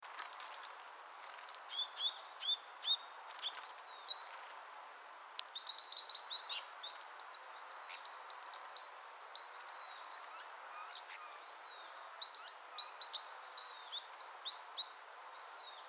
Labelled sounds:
New Guinea Thornbill (Acanthiza murina)
- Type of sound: call
- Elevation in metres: 3100
- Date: 2013-07-24 16:04
- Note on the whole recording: possibly also the song?